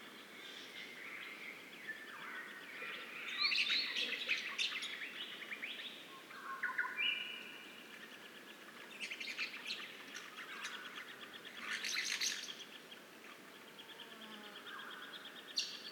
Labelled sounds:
White-plumed Honeyeater (Ptilotula penicillata)